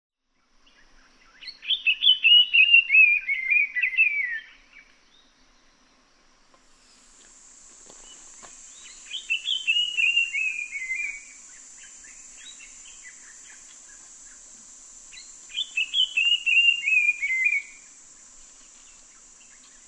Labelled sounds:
Honeyguide Greenbul (Baeopogon indicator)